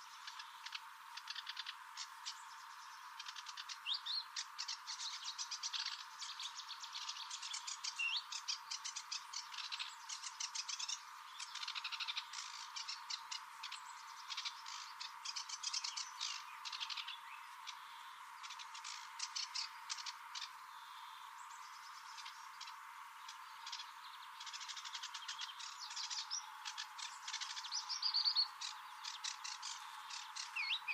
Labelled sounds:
Sedge Warbler (Acrocephalus schoenobaenus)
- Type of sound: song